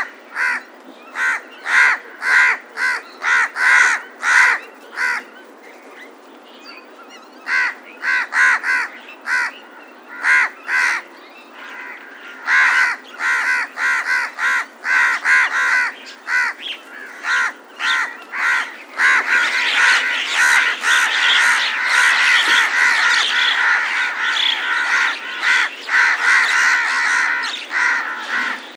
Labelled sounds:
House Crow (Corvus splendens)